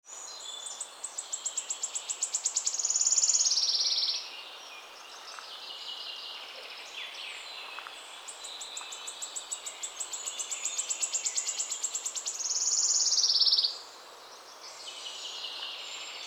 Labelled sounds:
Wood Warbler (Phylloscopus sibilatrix)
- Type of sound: song
- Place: Kreisfreie Stadt München (near München), Oberbayern, Bayern, Germany
- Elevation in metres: 550
- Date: 2021-06-16 10:30